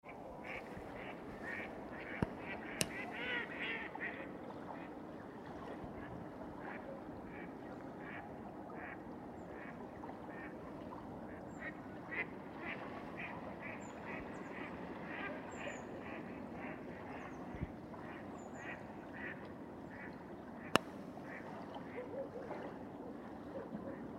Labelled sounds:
Mallard (Anas platyrhynchos)
- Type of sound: call
- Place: Gmina Goczałkowice-Zdrój (near Łąka), pszczyński, śląskie, Poland
- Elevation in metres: 260
- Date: 2015-12-29 09:00